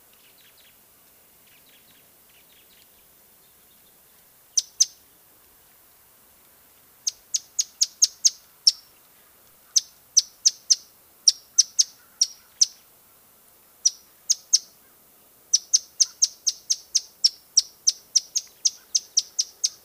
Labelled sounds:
Verdin (Auriparus flaviceps)
- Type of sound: call